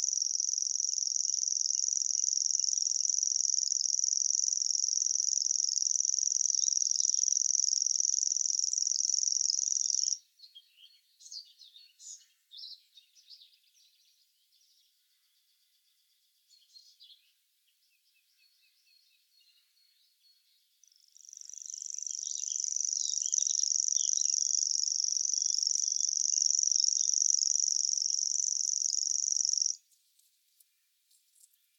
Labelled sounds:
Common Grasshopper Warbler (Locustella naevia)
- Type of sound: song